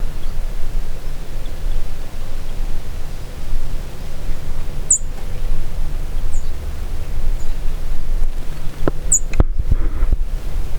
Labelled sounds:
American Tree Sparrow (Spizelloides arborea)
- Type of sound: call
- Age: adult
- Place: Ogontz Bay Boat Launch, Delta County, Michigan, United States
- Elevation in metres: 180
- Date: 2021-10-26 10:00
- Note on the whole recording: Bird was perched in a small tree next to parking lot while calling its chip note. Two other birds of same species joined it in the same tree, but nearly all of the recorded calls are from the first bird. An American Crow called once, and some unidentified species' call can be faintly heard, but that call is lower pitched. The American Tree Sparrow call is centered at about 7500 Hz, and the other calls are about 1000-1500 Hertz lower. Those other calls could also be a different American Tree Sparrow call, but I do not know. I did not see any other species near the American Tree Sparrow while I was recording it with a shotgun directly pointing at it. Towards the end of the recording the first bird flew a short distance to another tree, and I commented on its flight immediately afterwards. Then the chips resume. The recording ended when there was a burst of static, which was cut